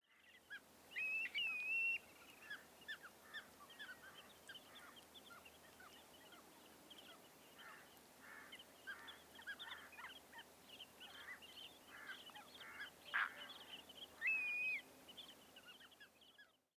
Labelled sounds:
Grey Plover (Pluvialis squatarola)
- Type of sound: call
- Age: adult
- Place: Bhalghelam Island, United Arab Emirates
- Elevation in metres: 0
- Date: 2021-04-03 10:00
- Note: Two calls, naturally spaced from bird feeding on mudflat as tide dropped